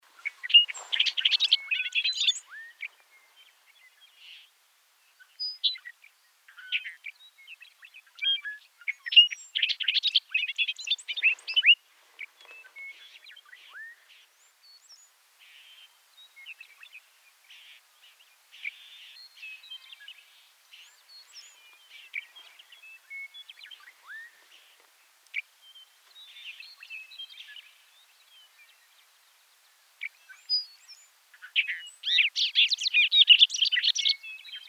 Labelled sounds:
Bobolink (Dolichonyx oryzivorus)
- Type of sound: song
- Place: Grasslands National Park of Canada (near Val Marie), Division No. 4, Saskatchewan, Canada
- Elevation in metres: 800
- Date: 2014-06-06 20:26
- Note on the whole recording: four males in close proximity, not at all competitive at the moment (had been earlier); natural prairie habitat but with some invasives like alfalfa that have gone wild, above a little stream valley